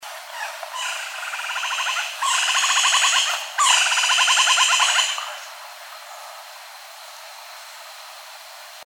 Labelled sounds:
Crimson-crested Woodpecker (Campephilus melanoleucos)
- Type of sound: song
- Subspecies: malherbii
- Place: RNA El Dorado, Sierra de Santa Marta, Magdalena, Colombia
- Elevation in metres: 1800
- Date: 2007-02-10 07:50
- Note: Human voices filtered out